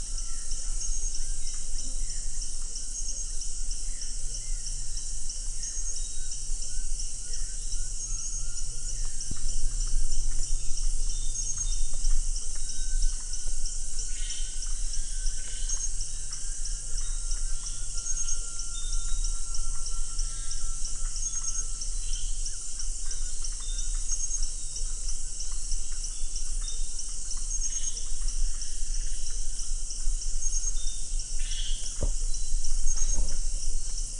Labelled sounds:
Great Tinamou (Tinamus major)
- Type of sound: song